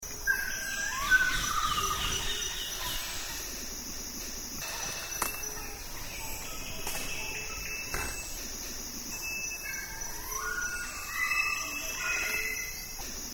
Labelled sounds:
Dusky Megapode (Megapodius freycinet)
- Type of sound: call
- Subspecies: freycinet
- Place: Foli, Halmahera, Indonesia
- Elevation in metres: 150
- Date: 2011-08-21 06:50
- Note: [this cut is taken off XC89406 and edited]